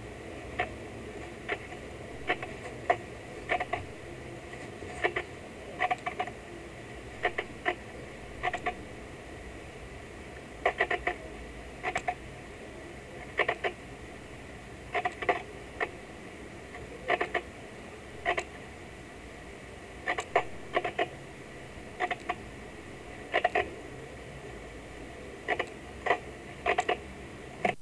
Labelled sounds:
Poecilimon bilgeri